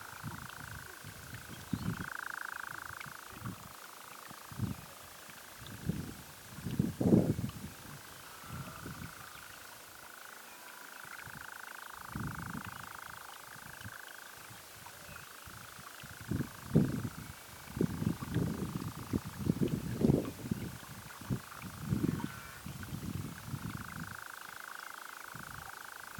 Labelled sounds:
Rufous-cheeked Nightjar (Caprimulgus rufigena)
- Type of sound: call
- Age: adult
- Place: City of Matlosana (near Dominion Reefs), Southern DC, North West, South Africa
- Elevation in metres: 1400
- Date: 2021-09-11 05:30
- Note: First record for the year of this returning migrant